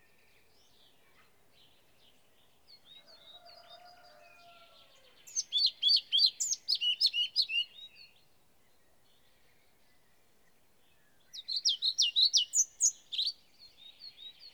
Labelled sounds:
European Pied Flycatcher (Ficedula hypoleuca)
- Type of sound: song